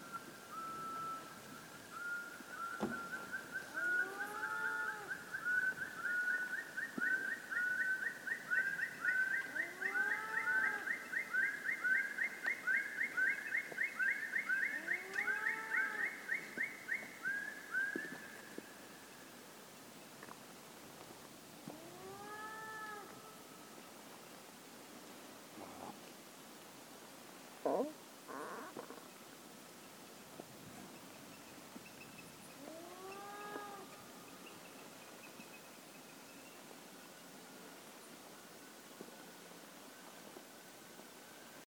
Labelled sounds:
Blyth's Tragopan (Tragopan blythii)
- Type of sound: song